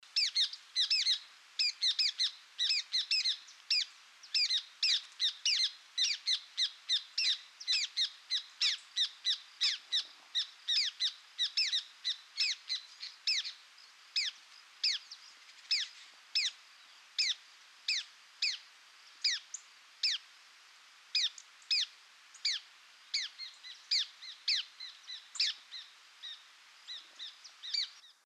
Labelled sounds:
Chaco Earthcreeper (Tarphonomus certhioides)
- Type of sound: call
- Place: 3km southeast of Palomitas, Salta, Argentina
- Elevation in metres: 900
- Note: Location approx. Seen near Palomitas Date approx